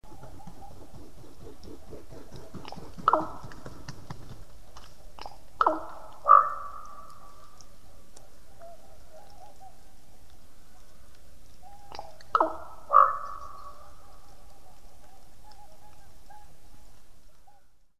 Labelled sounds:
Northern Raven (Corvus corax)
- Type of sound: call
- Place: Saunja, Noarootsi Parish, Lääne maakond, Estonia
- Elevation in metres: 0
- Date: 2017-03-11 09:03
- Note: Pair in nesting area. Recorded from webcam White-tailed eagle (Merikotkas) Saunja bay, Lääne County, Estonia